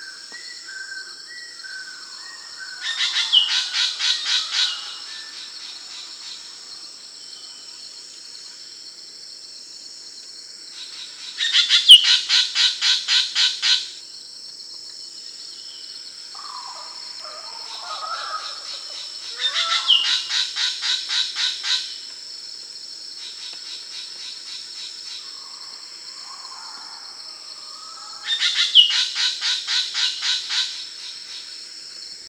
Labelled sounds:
Spangled Drongo (Dicrurus bracteatus)
- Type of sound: call